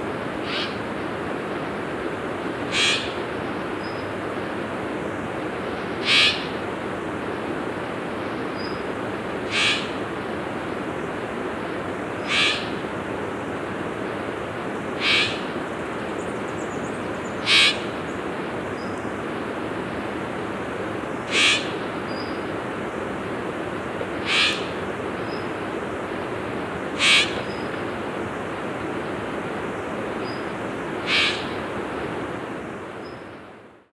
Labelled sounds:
Black-collared Jay (Cyanolyca armillata)
- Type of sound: call